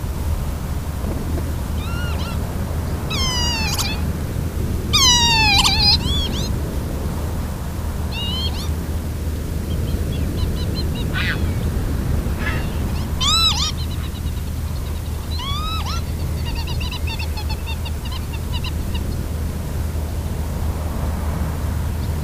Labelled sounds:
Northern Lapwing (Vanellus vanellus)
- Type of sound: call
- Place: Ireland (near Tacumshane), Wexford, County Wexford, Ireland
- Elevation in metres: 0
- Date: 2021-09-15 07:00